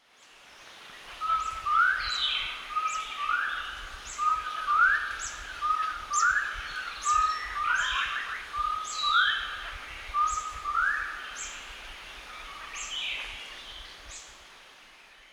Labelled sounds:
Grey Peacock-Pheasant (Polyplectron bicalcaratum)
- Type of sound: song
- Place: Nam Pien Yorla Pa, Phou Khao Khouay NP, Vientiane Prefecture, Laos
- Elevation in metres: 460
- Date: 2024-02-18 07:15